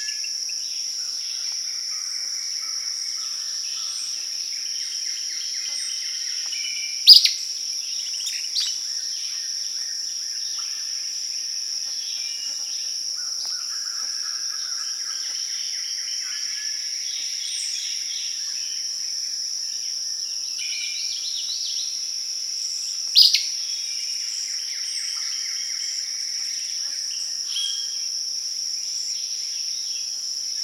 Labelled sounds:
Acadian Flycatcher (Empidonax virescens)